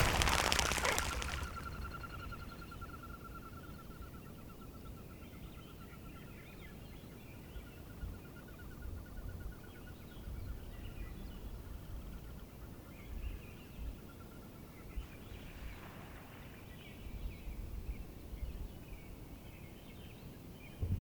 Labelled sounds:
Barrow's Goldeneye (Bucephala islandica)
- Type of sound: call
- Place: Bowman Lake GNP, Flathead County, Montana, United States
- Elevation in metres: 1200
- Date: 2016-06-17 20:20